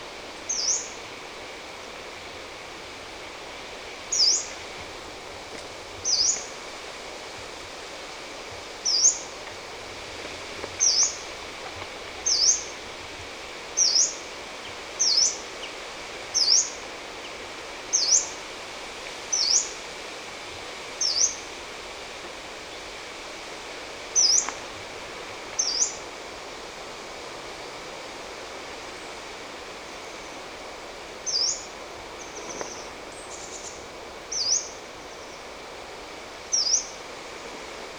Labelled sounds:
Yellow-browed Warbler (Phylloscopus inornatus)
- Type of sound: call
- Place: Audinghen, Pas-de-Calais, Hauts-de-France, France
- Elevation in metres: 50
- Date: 2022-10-08 10:30